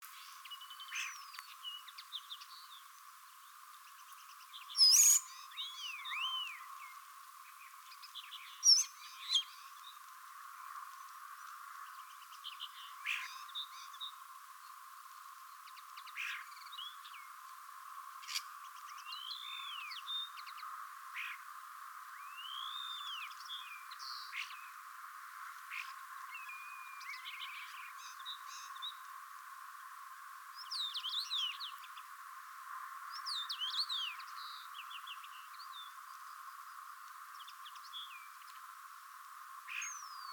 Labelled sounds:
Common Starling (Sturnus vulgaris)
- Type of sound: imitation, song, imitation c. erytrinus
- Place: Tsivilskiy rayon, Chuvash Republic, Russian Federation
- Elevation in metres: 140
- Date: 2014-04-21 19:30